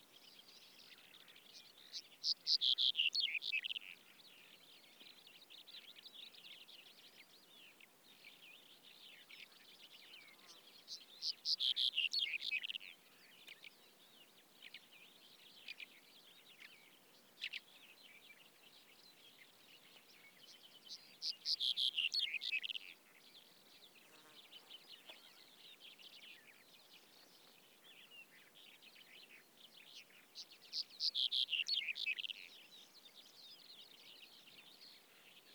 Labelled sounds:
Red-headed Bunting (Emberiza bruniceps)
- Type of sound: song
- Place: Taukum Desert, Kazakhstan
- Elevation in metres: 400
- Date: 2022-06-16 06:34